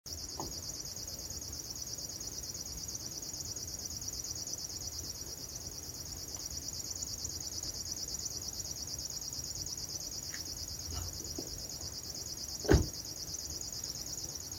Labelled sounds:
River Warbler (Locustella fluviatilis)
- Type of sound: song
- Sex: male
- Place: Sandhagen (near Västerbyn), Östhammar Municipality, Uppsala län, Sweden
- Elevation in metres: 20
- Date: 2021-06-19 00:00
- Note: Singing from big bush by ditch in field